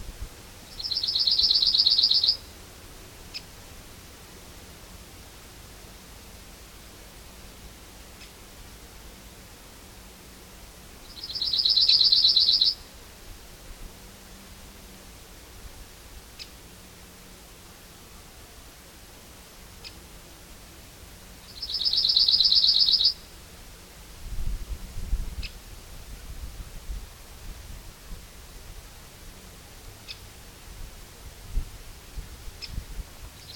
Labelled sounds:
Cirl Bunting (Emberiza cirlus)
- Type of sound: song